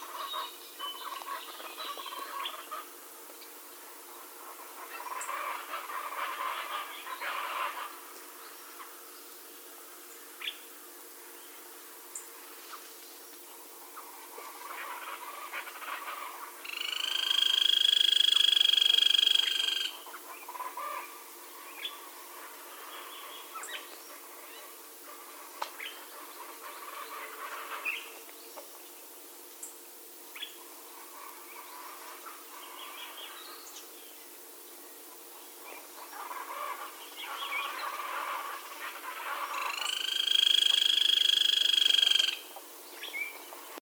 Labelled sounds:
Grey-crowned Woodpecker (Colaptes auricularis)
- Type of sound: song